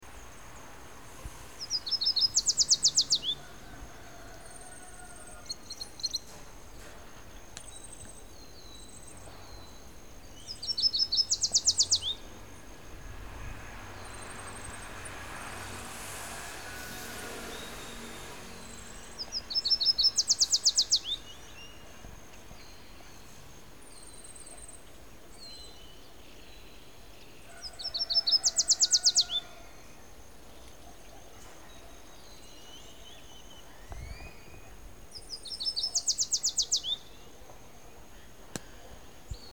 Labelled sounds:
Mangrove Warbler (Setophaga petechia)
- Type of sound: song
- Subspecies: rufivertex
- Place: Cozumel Island, Mexico
- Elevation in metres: 16
- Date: 2009-04-14 07:25